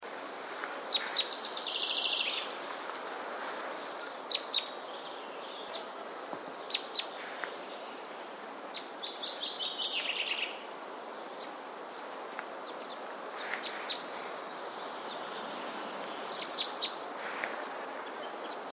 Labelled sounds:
Red Crossbill (Loxia curvirostra)
- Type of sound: call
- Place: Örskär, Uppland, Sweden
- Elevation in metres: 0
- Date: 2012-06-16 09:30